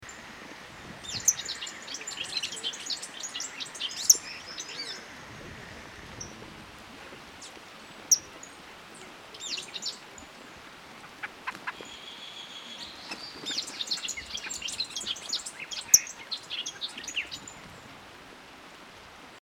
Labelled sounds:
Green-chinned Euphonia (Euphonia chalybea)
- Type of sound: song
- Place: Estrada Ribeirão do Tigre, Rio dos Cedros, Santa Catarina, Brazil
- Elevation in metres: 650
- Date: 2021-08-28 09:30